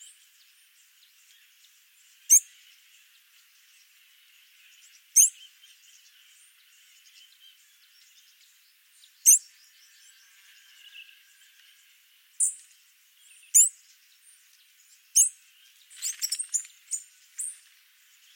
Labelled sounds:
Lacrimose Mountain Tanager (Anisognathus lacrymosus)
- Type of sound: call